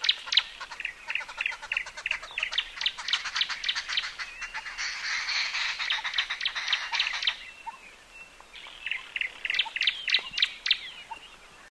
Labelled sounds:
Grey-backed Camaroptera (Camaroptera brevicaudata)
- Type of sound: song